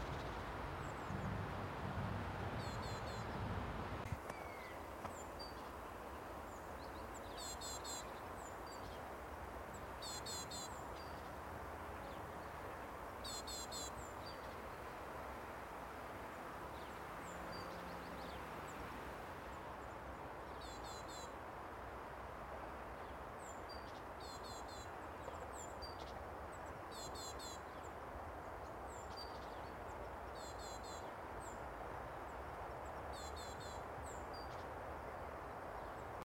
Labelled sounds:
Great Tit (Parus major)